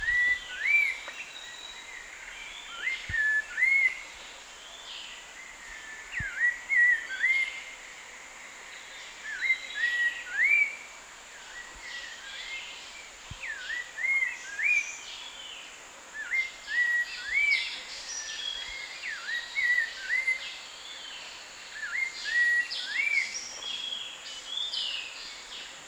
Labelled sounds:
Abbott's Babbler (Malacocincla abbotti)
- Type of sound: song
- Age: adult
- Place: THL. Petchaburi, Kaeng Krachan NP., Baan Krang Campsite., Thailand
- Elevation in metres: 320
- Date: 2023-02-08 08:59